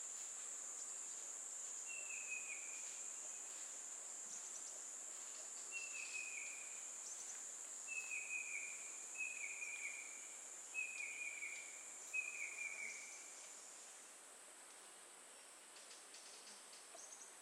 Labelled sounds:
Banded Bay Cuckoo (Cacomantis sonneratii)
- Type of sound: song
- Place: Thailand
- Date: 2023-03-21 08:00